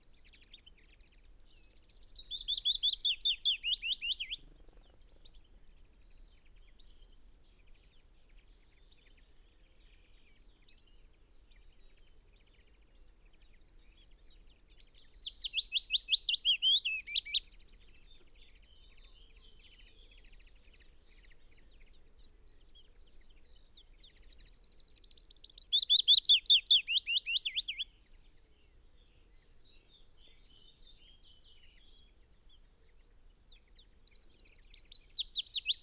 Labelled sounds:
Willow Warbler (Phylloscopus trochilus)
- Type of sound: song
- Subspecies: trochilus
- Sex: male
- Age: adult
- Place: Ryedale District (near West Lutton), North Yorkshire, England, United Kingdom
- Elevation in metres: 90
- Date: 2022-05-08 07:43